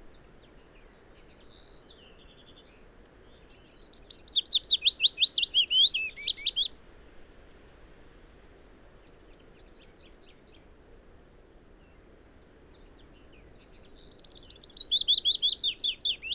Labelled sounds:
Willow Warbler (Phylloscopus trochilus)
- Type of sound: song